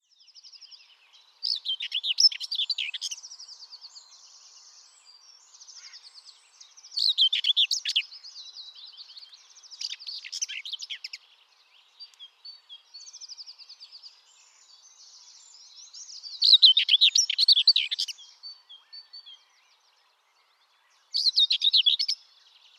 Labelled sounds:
Common Whitethroat (Curruca communis)
- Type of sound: song
- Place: Ruurlo, Berkelland, Gelderland, Netherlands
- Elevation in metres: 20
- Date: 2016-05-05 07:00